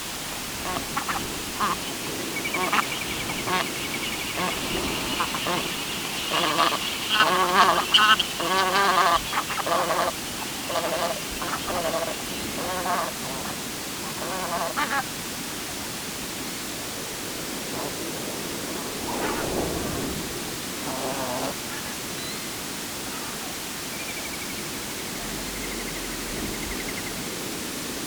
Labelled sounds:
Pink-footed Goose (Anser brachyrhynchus)
- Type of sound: flight call
- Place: Eastern Region, Iceland
- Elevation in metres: 440
- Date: 2018-08-02 09:00